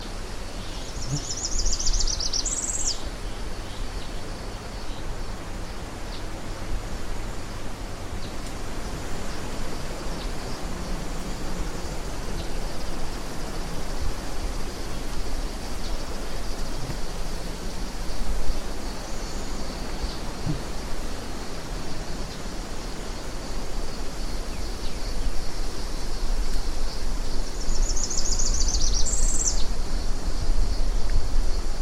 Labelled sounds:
Tropical Parula (Setophaga pitiayumi)
- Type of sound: song
- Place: Estação Ecológica Mata Preta, Abelardo Luz, Santa Catarina, Brazil
- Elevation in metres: 950
- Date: 2013-12-09 08:30